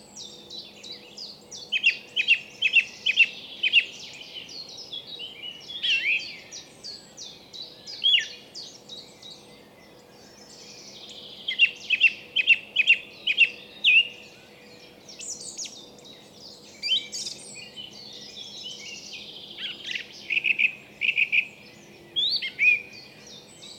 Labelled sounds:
Song Thrush (Turdus philomelos)
- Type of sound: song